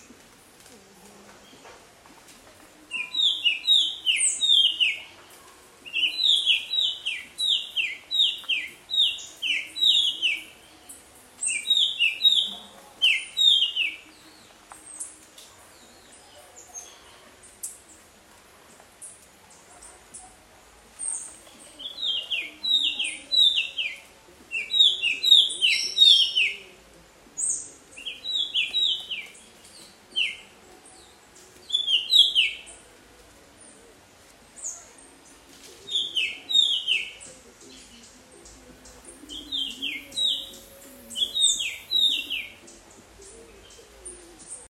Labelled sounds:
Jamaican Oriole (Icterus leucopteryx)
- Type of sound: song